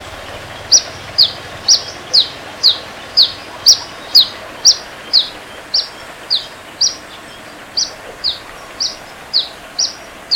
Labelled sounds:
Brown-throated Sunbird (Anthreptes malacensis)
- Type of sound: song
- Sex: male
- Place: Tambon Bang Phra, Amphoe Si Racha, Chang Wat Chon Buri, Thailand
- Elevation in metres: 60
- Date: 2022-06-24 08:00